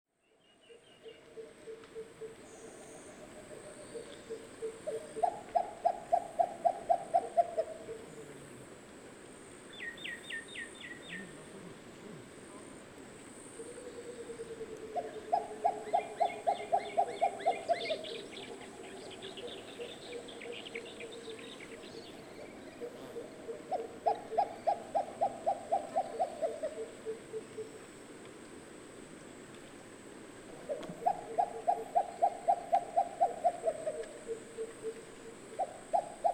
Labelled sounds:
Malagasy Coucal (Centropus toulou)
- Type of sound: song
- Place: Isalo National Park, Isalo, Madagascar
- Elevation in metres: 800
- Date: 2015-11-03 09:03